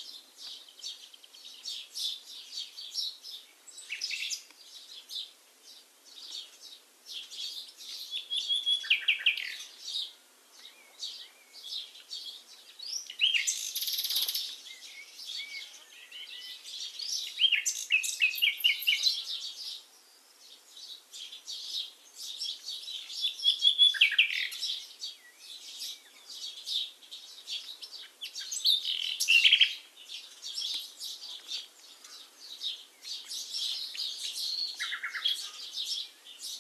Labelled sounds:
House Sparrow (Passer domesticus)